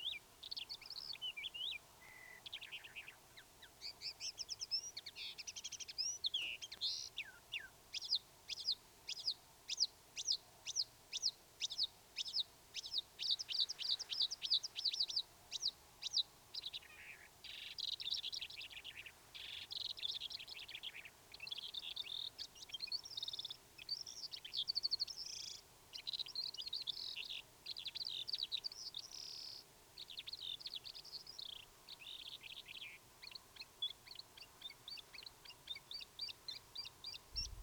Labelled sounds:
Calandra Lark (Melanocorypha calandra)
- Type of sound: song